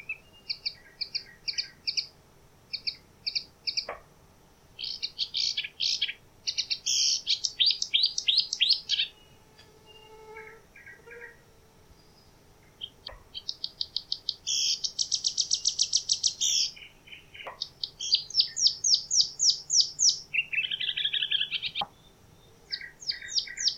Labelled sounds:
Marsh Warbler (Acrocephalus palustris)
- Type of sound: song